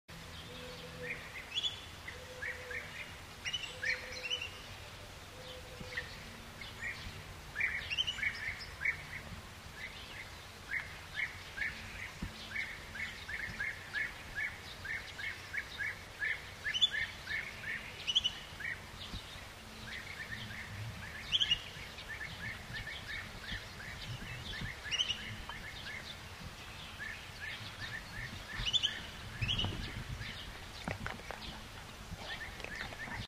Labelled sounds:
Booted Eagle (Hieraaetus pennatus)
- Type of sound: flight call
- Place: dehesa de abajo, puebla del río, sevilla, andalucía, Spain
- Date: 2015-05-14
- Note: Estaba intentando grabar un cuco, cuculus Canorus, cuando este animal me pasó por encima reclamando. Hay una pareja en la zona cuyo nido no conseguimos descubrir. Grabado en la zona de pinar. El lugar es una finca donde hay ganadería, caza menor y a la vez funciona como lugar de esparcimiento para los autóptonos, a la par de ser refugio para la fauna. Allí se encuentra la mayor colonia de cigueña blanca en acebuche de toda Europa. La zona consiste en un espacio abierto que linda con un gran pinar. Además hay un arroyo, el Majaberraque, una laguna y un bosque adehesado de acebuches